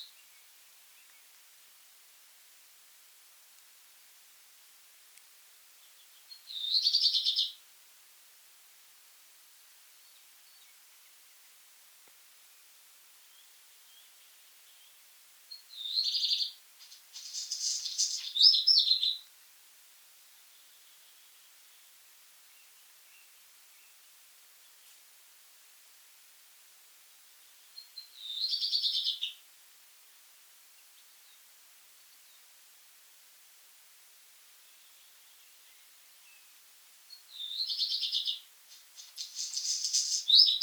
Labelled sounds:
Black Redstart (Phoenicurus ochruros)